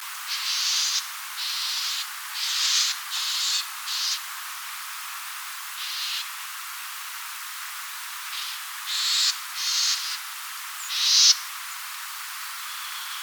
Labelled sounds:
Krüper's Nuthatch (Sitta krueperi)
- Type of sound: alarm call, call
- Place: Ovacık, Kemer, Antalya Province, Turkey
- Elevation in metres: 650
- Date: 2014-06-23 09:25
- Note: ätsch-calls, probably excitement calls